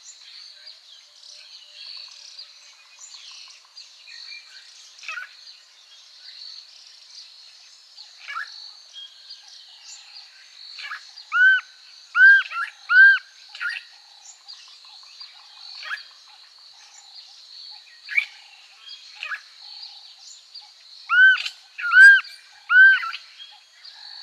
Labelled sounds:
Common Scimitarbill (Rhinopomastus cyanomelas)
- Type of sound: song